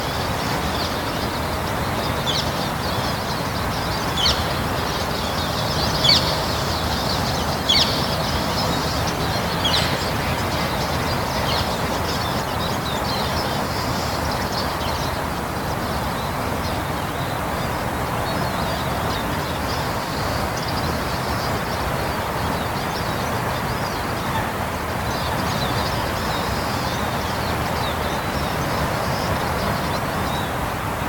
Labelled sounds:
Eurasian Siskin (Spinus spinus)
- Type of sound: call
- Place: Parking lac du héron (near Villeneuve-d'Ascq), Nord, Hauts-de-France, France
- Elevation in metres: 20
- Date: 2022-01-14 10:00
- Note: Flock of >40 birds Normalized at -3 dB